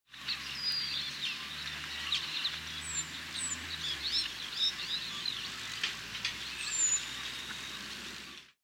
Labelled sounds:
Long-tailed Paradise Whydah (Vidua paradisaea)
- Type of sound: call
- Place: Roy's Rest Camp, Namibia
- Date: 2016-11-22 10:00